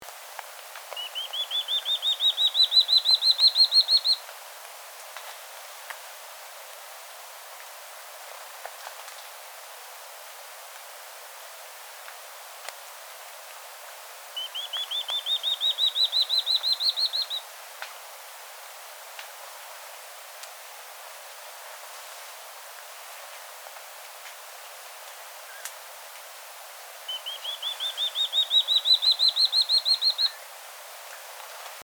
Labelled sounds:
Crescent-faced Antpitta (Grallaricula lineifrons)
- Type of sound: song
- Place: Acanama, Loja, Ecuador
- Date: 2007-12-20 08:20